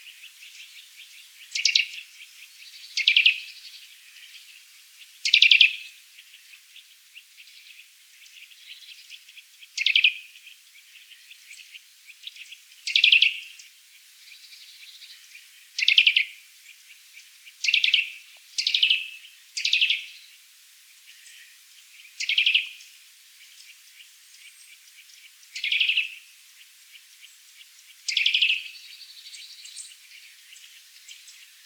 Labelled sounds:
Eurasian Nuthatch (Sitta europaea)
- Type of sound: alarm call